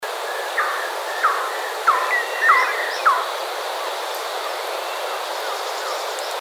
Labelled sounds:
Red-headed Trogon (Harpactes erythrocephalus)
- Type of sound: song
- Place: Wawu Shan (entrance road), Sichuan, China
- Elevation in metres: 1500
- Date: 2006-04-30 15:00